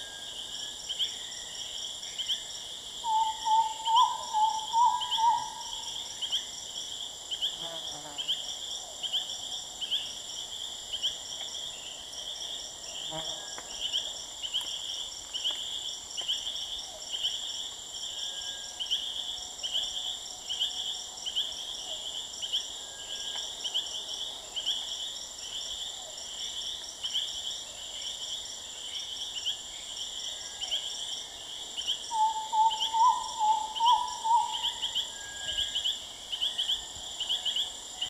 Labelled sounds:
Spotted Antpitta (Hylopezus macularius)
- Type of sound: song